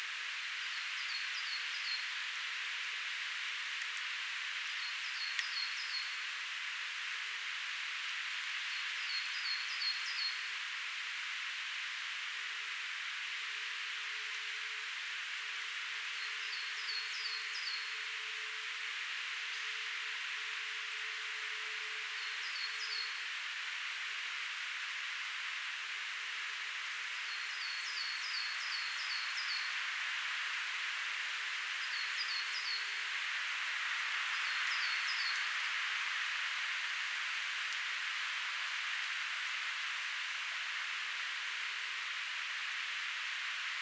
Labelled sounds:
Coal Tit (Periparus ater)
- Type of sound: song
- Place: Baikal Ringing Station, Tankhoy, Irkutsk, Russian Federation
- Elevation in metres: 440
- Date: 2018-05-24 17:09